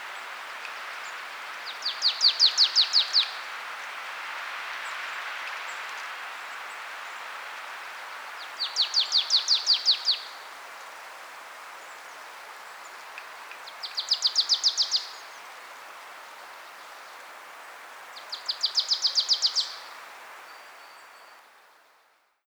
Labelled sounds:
Marsh Tit (Poecile palustris)
- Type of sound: song